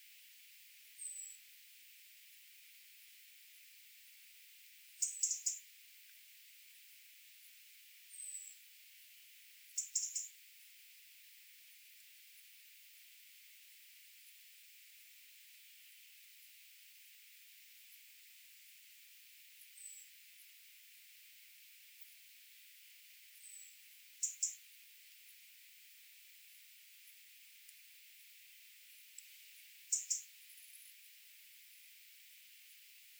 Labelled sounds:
European Robin (Erithacus rubecula)
- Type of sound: call